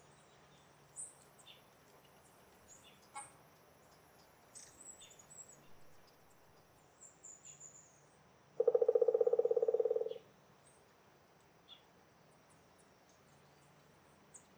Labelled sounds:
Lineated Woodpecker (Dryocopus lineatus)
- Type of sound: drumming